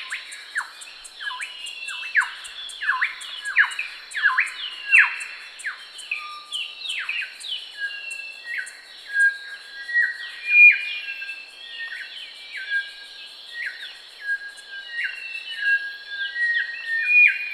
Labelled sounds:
Oriole Whistler (Pachycephala orioloides)
- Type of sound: song